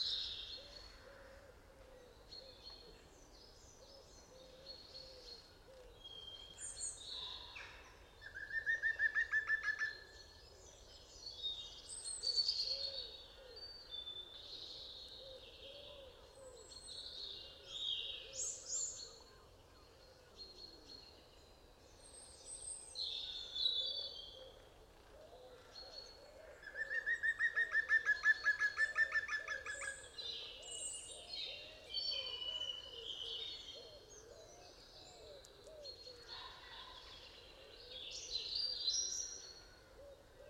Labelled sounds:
European Green Woodpecker (Picus viridis)